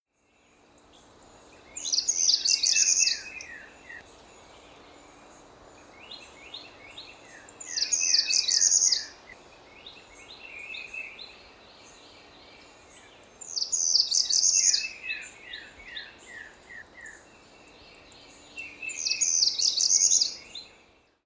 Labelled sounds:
Northern Parula (Setophaga americana)
- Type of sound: song
- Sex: male
- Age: adult
- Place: Skidaway Island, Chatham County, GA USA, United States
- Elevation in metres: 0
- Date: 2018-04-12 08:00
- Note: An alternate form of its standard song